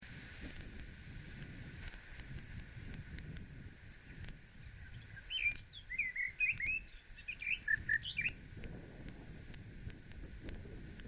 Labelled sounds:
Garden Warbler (Sylvia borin)
- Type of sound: song
- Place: Quinçay, Vienne, Aquitaine-Limousin-Poitou-Charentes, France
- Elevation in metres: 130
- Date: 2016-05-23 16:00
- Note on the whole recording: A bushy plot at the edge of the forest. The bird is hidden but sings continuously for over half an hour